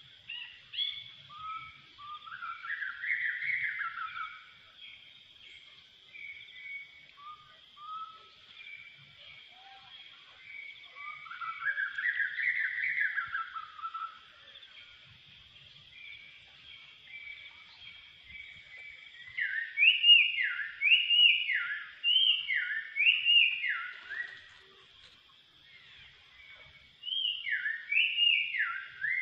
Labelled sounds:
Rüppell's Robin-Chat (Cossypha semirufa)